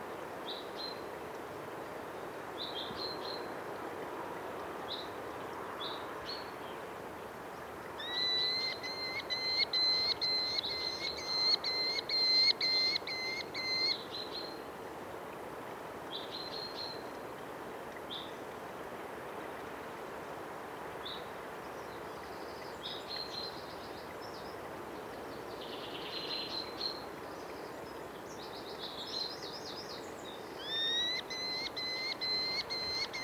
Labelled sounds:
Merlin (Falco columbarius)
- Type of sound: call